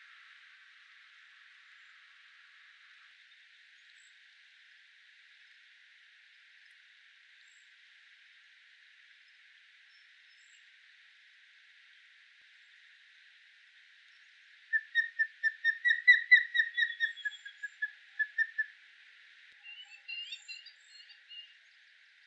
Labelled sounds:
Western Osprey (Pandion haliaetus)
- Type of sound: call